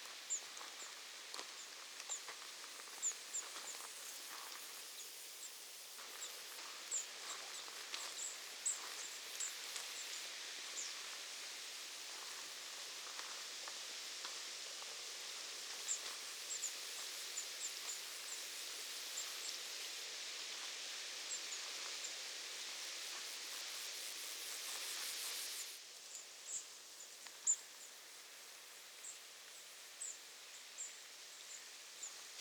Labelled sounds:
Olive-backed Pipit (Anthus hodgsoni)
- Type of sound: call